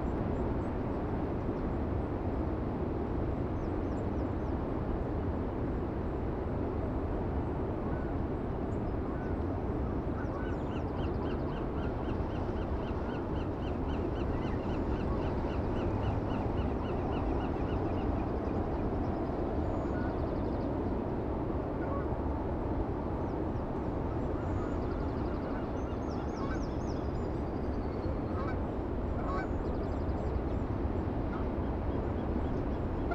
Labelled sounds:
Canada Goose (Branta canadensis)
- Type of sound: flight call